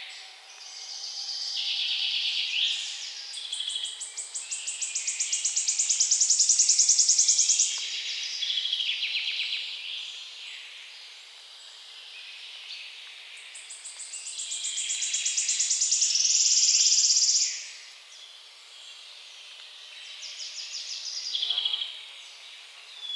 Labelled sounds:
Wood Warbler (Phylloscopus sibilatrix)
- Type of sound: song